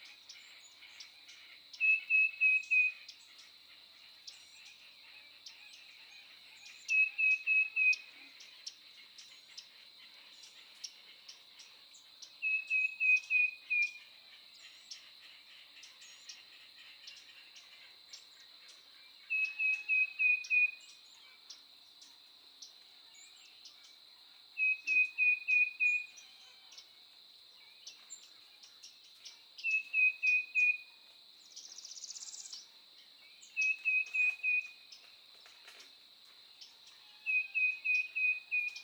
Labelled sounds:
Tufted Titmouse (Baeolophus bicolor)
- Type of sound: song